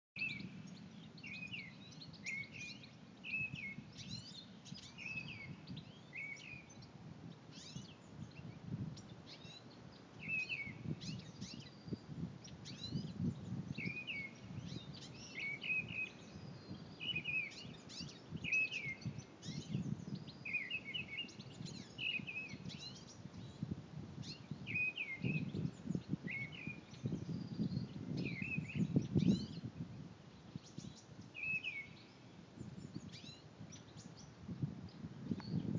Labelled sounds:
Mistle Thrush (Turdus viscivorus)
- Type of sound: song
- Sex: male
- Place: Brooke, Rutland, England, United Kingdom
- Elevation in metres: 110
- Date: 2019-02-06 11:41
- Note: Unmodified recording of bird singing from treetop; Goldfinch in foreground